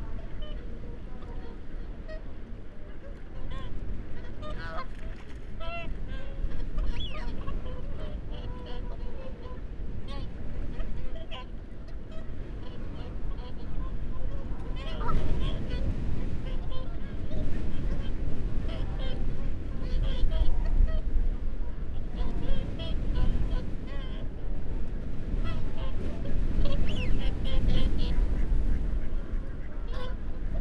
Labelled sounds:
Whooper Swan (Cygnus cygnus)